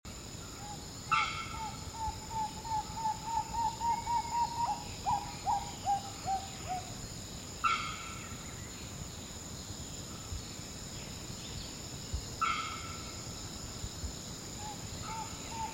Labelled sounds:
Short-tailed Antthrush (Chamaeza campanisona)
- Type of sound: song
- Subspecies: venezuelana
- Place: Venezuela Cerro La Cumbre, Turiamo, Aragua, Venezuela
- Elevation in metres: 500
- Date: 1985-05-03